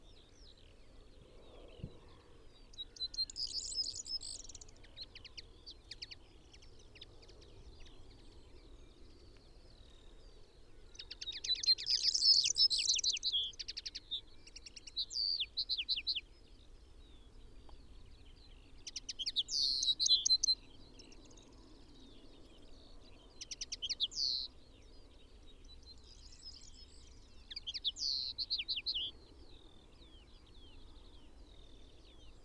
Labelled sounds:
Common Linnet (Linaria cannabina)
- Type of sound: song
- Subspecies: cannabina
- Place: Ryedale District (near West Lutton), North Yorkshire, England, United Kingdom
- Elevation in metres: 90
- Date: 2022-05-30 07:43